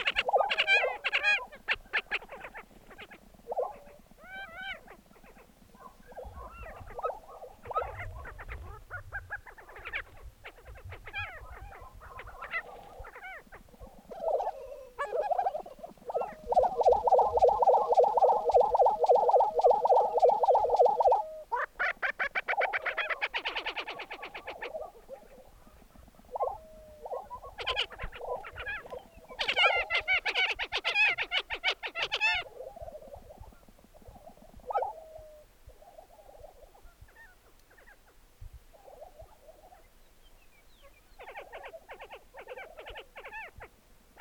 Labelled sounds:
Lesser Prairie Chicken (Tympanuchus pallidicinctus)
- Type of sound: male lekking sounds